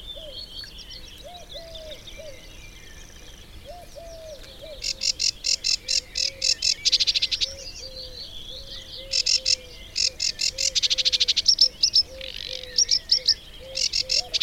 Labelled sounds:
Common Grasshopper Warbler (Locustella naevia)
- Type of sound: song